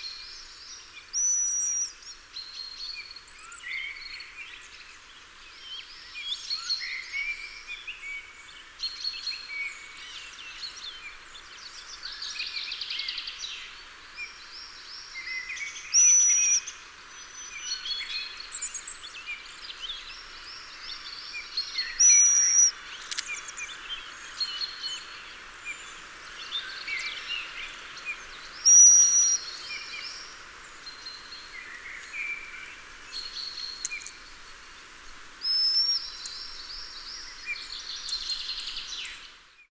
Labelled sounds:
Eurasian Pygmy Owl (Glaucidium passerinum)
- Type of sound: begging call